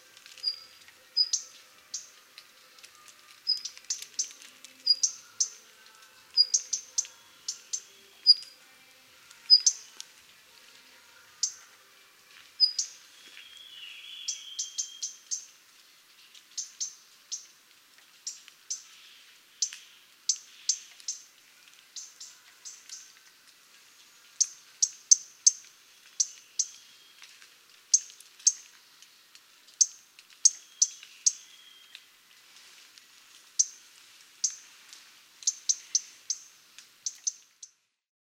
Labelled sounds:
Slaty-blue Flycatcher (Ficedula tricolor)
- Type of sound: call